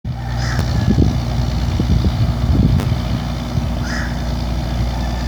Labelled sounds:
Black-crowned Night Heron (Nycticorax nycticorax)
- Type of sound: flight call
- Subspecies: nycticorax
- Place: Tambon Bang Rak Noi, Amphoe Mueang Nonthaburi, Chang Wat Nonthaburi, Thailand
- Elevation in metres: 10
- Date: 2018-01-01 5:30
- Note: About to returning to their nest